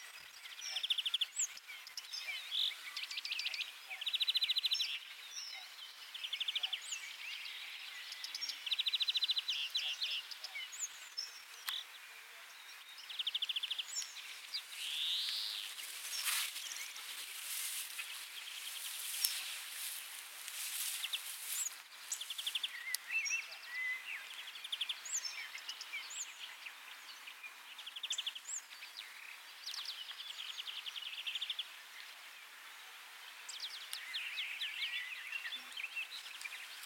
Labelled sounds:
European Greenfinch (Chloris chloris)